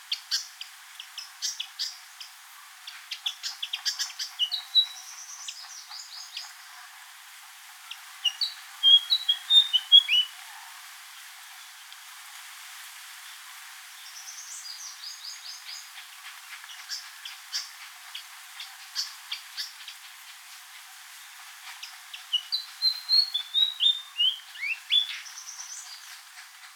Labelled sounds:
White-spotted Fantail (Rhipidura albogularis)